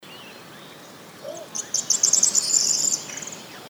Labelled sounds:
Little Bittern (Ixobrychus minutus)
- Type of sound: song
- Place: Nadarzyn, Choszczno County, West Pomeranian Voivodeship, Poland
- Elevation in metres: 40
- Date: 2022-06-24 09:30